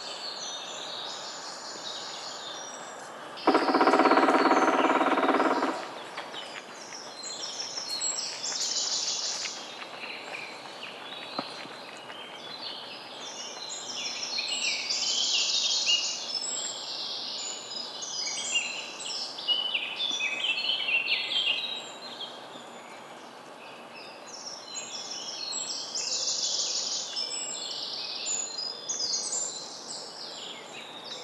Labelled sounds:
Black Woodpecker (Dryocopus martius)
- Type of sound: drumming